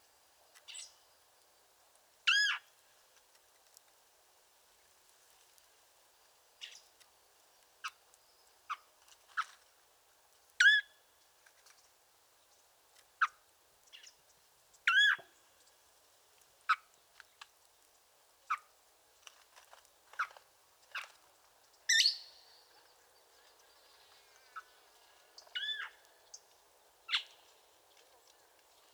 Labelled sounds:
Blue Mockingbird (Melanotis caerulescens)